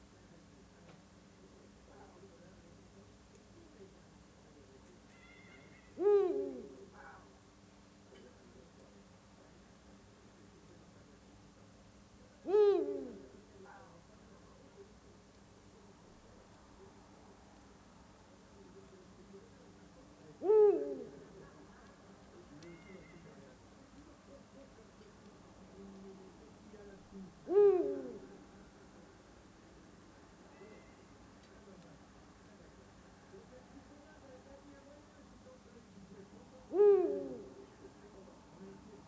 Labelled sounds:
Eurasian Eagle-Owl (Bubo bubo)
- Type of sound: song